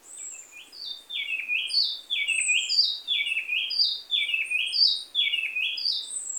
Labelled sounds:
Grey-breasted Wood Wren (Henicorhina leucophrys)
- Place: La Cristalina (Neira, Caldas), Colombia
- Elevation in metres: 2500
- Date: 2024-02-26 16:47